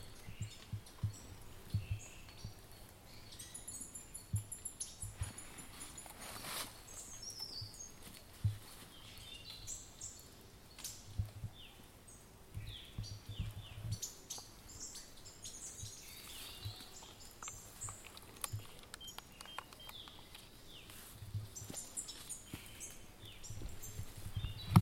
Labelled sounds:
White-winged Tanager (Piranga leucoptera)
- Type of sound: song